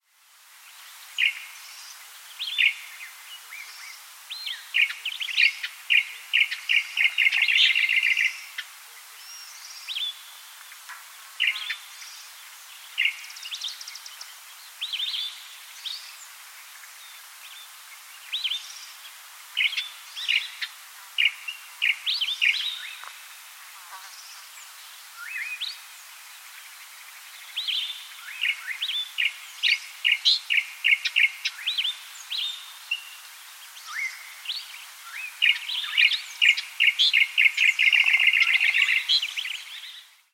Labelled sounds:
Little Rush Warbler (Bradypterus baboecala)
- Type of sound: song
- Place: Near Martindale, Eastern Cape, South Africa
- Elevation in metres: 240
- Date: 2018-06-02 09:28
- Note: Calling from reeds alongside a stream